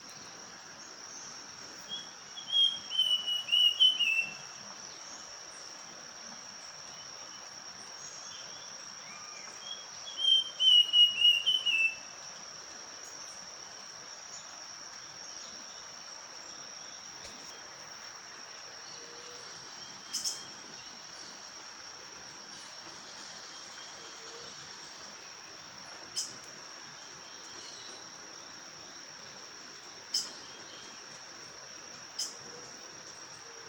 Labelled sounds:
Blue-black Grosbeak (Cyanoloxia cyanoides)
- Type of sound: call, song
- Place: El Valle de Antón, Coclé Province, Panama
- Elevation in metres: 600
- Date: 2021-09-12 14:34